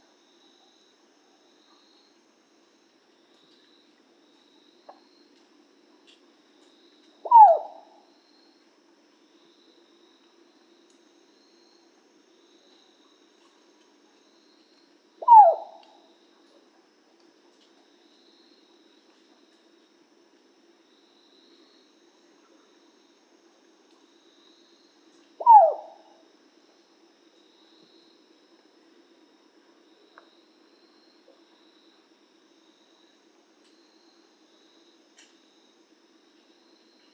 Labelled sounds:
Collared Scops Owl (Otus lettia)
- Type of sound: song